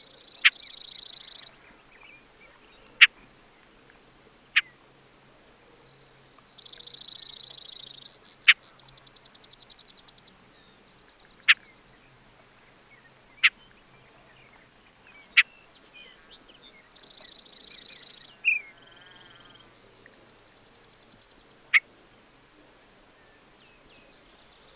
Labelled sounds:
Sage Thrasher (Oreoscoptes montanus)